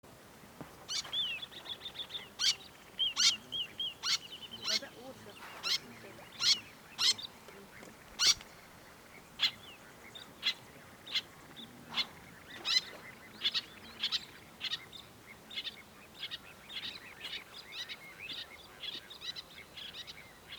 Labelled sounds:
Little Tern (Sternula albifrons)
- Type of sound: alarm call, flight call
- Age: adult, juvenile
- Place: Poretskoe, Poretskiy Rayon, Chuvashia Republic, Russian Federation
- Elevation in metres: 70
- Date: 2023-07-09 09:00